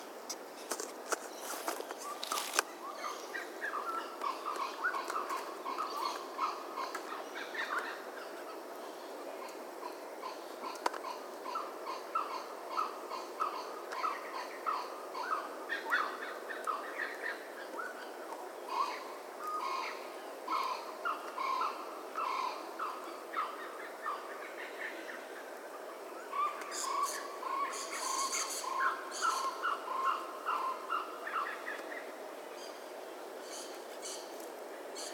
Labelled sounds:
Blue-winged Kookaburra (Dacelo leachii)
- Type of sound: call
- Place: Batchelor Outdoor Education Centre, Coomalie Shire, Northern Territory, Australia
- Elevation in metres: 110
- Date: 2023-09-28 07:00